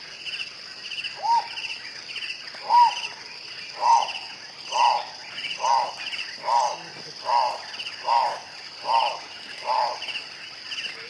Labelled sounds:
Schalow's Turaco (Tauraco schalowi)
- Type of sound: call
- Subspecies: schalowi
- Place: Sesheke, Zambezi Region, Namibia
- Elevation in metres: 950
- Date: 2016-12-13 09:00
- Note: Bird seen and heard calling from woodlands besides the banks of the Zambezi River